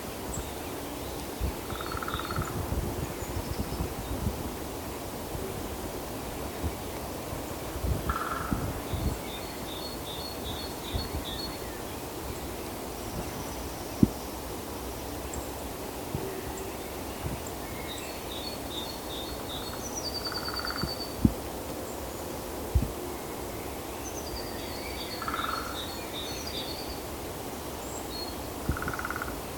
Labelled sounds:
Lesser Spotted Woodpecker (Dryobates minor)
- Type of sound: drumming
- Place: Mölndal, Mölndal Municipality, Västra Götalands län, Sweden
- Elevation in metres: 50
- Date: 2021-04-29 08:00
- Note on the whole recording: recorded with FP2 and videomic me. noisereduction 6 db with audacity